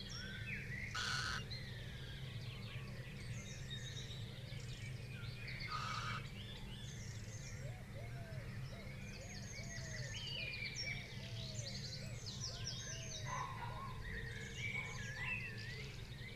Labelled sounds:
Little Owl (Athene noctua)
- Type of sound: call